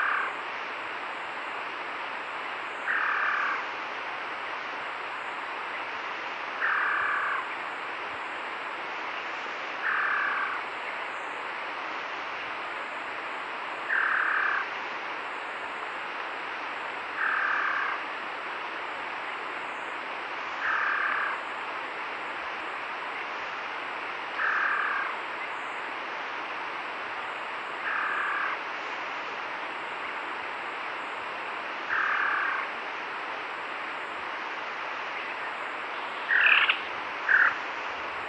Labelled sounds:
Black-throated Trogon (Trogon rufus)